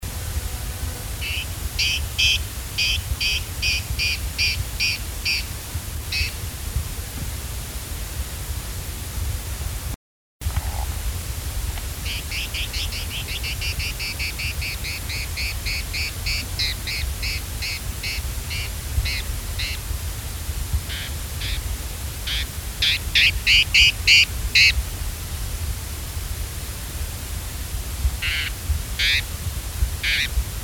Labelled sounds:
Steinbach's Canastero (Pseudasthenes steinbachi)
- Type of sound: call
- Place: Salta: Los Colorados (3), PN Cardones, Argentina
- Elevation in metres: 2798
- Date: 2019-01-22 10:10
- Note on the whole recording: Pair 3 in response to playback of song from San Luis. On red soil